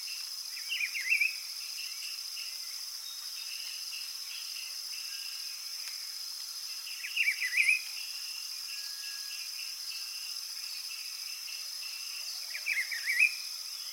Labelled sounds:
Rufous-browed Peppershrike (Cyclarhis gujanensis)
- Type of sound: song